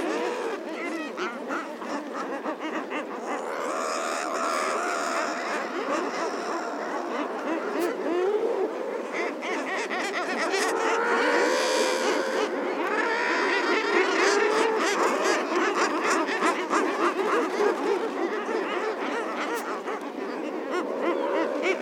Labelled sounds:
Common Murre (Uria aalge)
- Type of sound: call